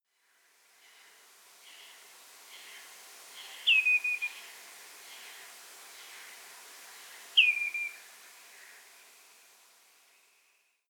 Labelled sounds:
Common Redshank (Tringa totanus)
- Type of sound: call, nocturnal flight call
- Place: Arnhem, Arnhem, Gelderland, Netherlands
- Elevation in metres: 10
- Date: 2019-06-04 01:46